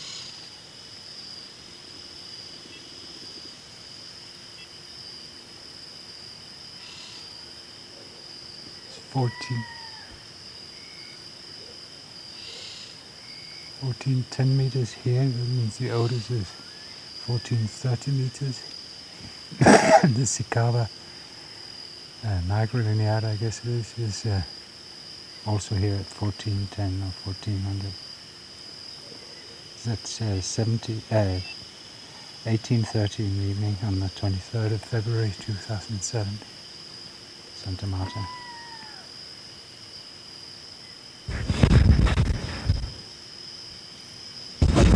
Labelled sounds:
Mottled Owl (Strix virgata)
- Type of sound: call